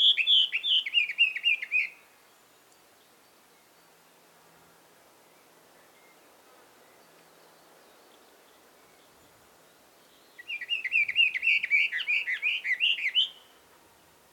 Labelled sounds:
Western Orphean Warbler (Curruca hortensis)
- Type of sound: song